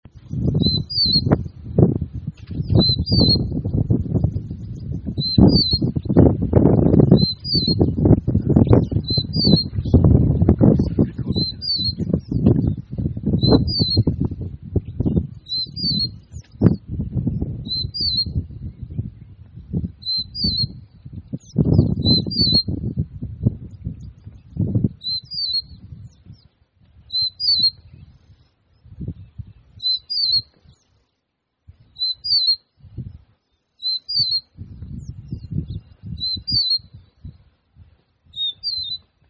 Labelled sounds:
Rufous-naped Lark (Mirafra africana)
- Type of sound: song
- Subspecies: athi
- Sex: male
- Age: adult
- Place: Arusha National Park, Arusha, Tanzania
- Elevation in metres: 1600
- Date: 2023-11-19 15:36
- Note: on top of a bush